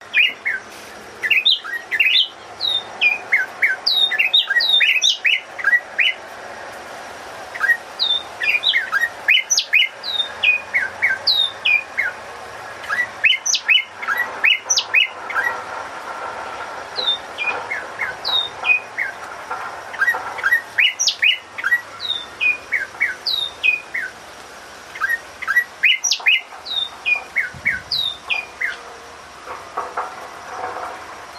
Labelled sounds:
Long-billed Wren (Cantorchilus longirostris)
- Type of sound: song
- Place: Coletivo Itajaí - Ponto 2981 (near Itajaí), Itajaí, Santa Catarina, Brazil
- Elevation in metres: 10
- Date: 2012-11-26 08:30